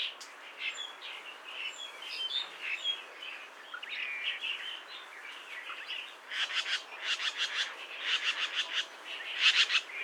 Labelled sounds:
Red-billed Blue Magpie (Urocissa erythroryncha)
- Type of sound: song